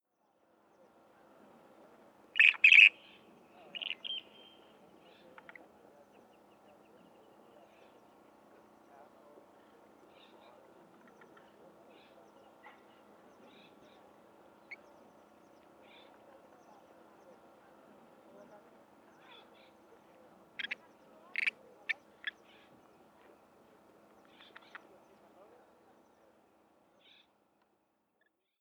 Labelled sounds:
Western Grebe (Aechmophorus occidentalis)
- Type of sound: call, song
- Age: adult
- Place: Santa Margarita Lake, San Luis Obispo, California, United States
- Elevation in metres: 400
- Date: 2020-02-09 8:51
- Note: Recorded with Sennheiser ME 62 mic, in a 24 inch Roché Parabola, with a Marantz PMD 661 digital recorder